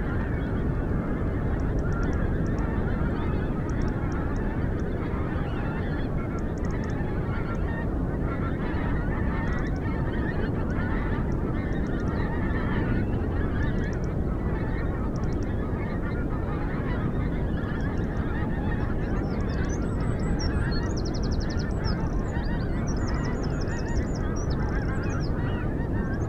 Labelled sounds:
Pink-footed Goose (Anser brachyrhynchus)